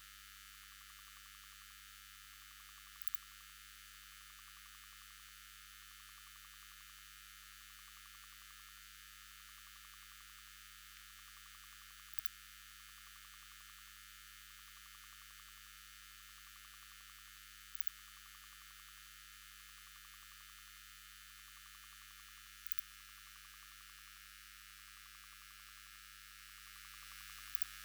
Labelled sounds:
Dodecanese Bright Bush-cricket (Poecilimon deplanatus)